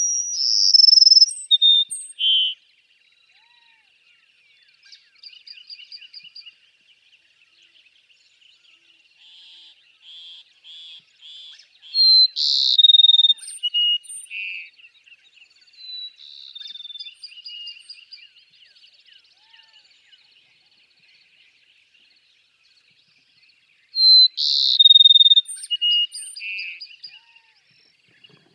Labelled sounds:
Cassin's Sparrow (Peucaea cassinii)
- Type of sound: dawn song